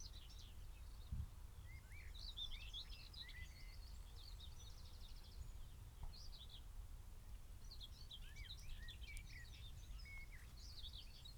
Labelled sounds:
Common Whitethroat (Curruca communis)
- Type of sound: song